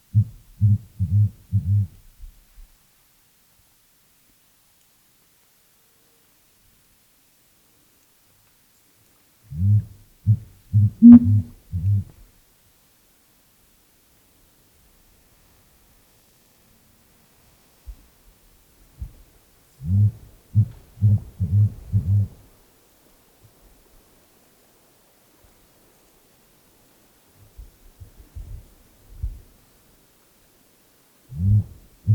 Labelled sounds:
Dusky Grouse (Dendragapus obscurus)